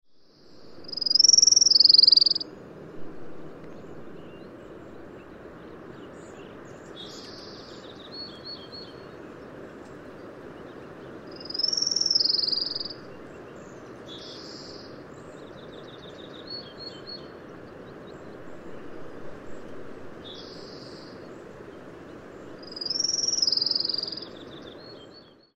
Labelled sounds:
Orange-crowned Warbler (Leiothlypis celata)
- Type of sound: song
- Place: Oceanside, Tillamook, Tillamook County, Oregon, United States
- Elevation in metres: 160
- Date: 2013-06-04 09:00
- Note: Bird singing in canopy of coastal wood. Warm day. Recording filtered (Low frequencies) to remove the roar of the waves. Recording equipment: Telinga Pro 7 Dat mic, sound devices 702